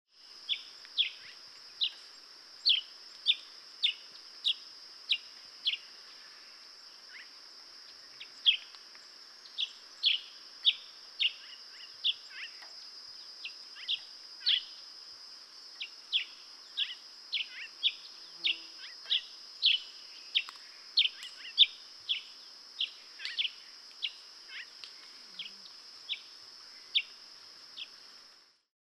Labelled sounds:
Yellow-throated Bush Sparrow (Gymnoris superciliaris)
- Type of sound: song
- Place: Kabompo gorge, North-Western province, Zambia
- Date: 2019-09-16 17:30